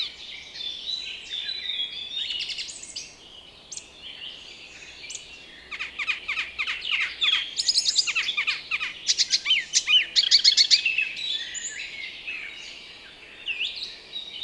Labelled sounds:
Icterine Warbler (Hippolais icterina)